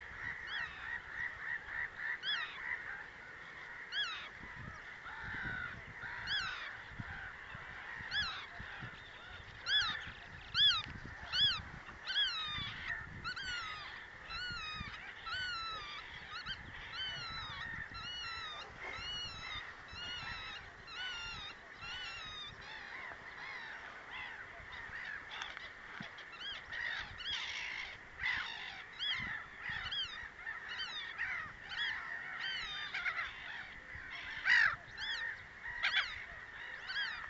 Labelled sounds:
Black-tailed Godwit (Limosa limosa)
- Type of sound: alarm call, flight call
- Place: Alatyr, Russian Federation
- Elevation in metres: 80
- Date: 2013-06-08 04:00